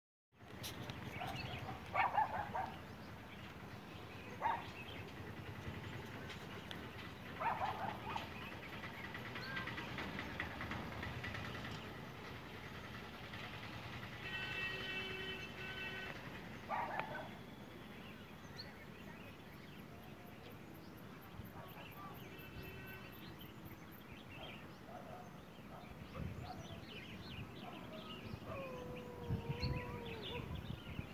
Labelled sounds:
Forest Wagtail (Dendronanthus indicus)
- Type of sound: call
- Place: Tirupati, Chittoor, Andhra Pradesh, India
- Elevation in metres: 160
- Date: 2019-12-28 17:30